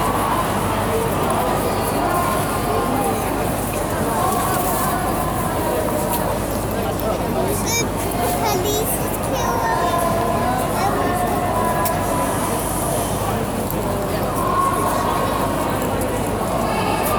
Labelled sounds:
Silver Gull (Chroicocephalus novaehollandiae)
- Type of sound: call